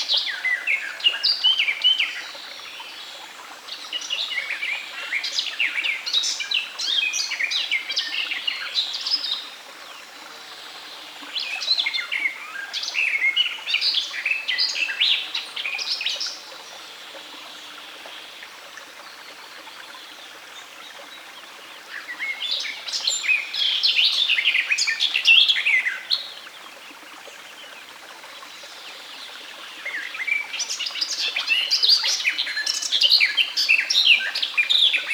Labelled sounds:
Garden Warbler (Sylvia borin)
- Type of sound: song